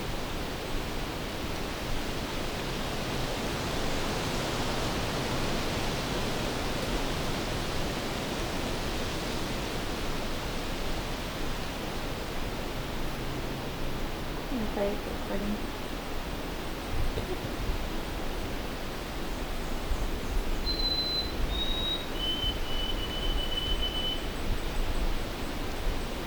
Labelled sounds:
White-throated Sparrow (Zonotrichia albicollis)
- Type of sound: song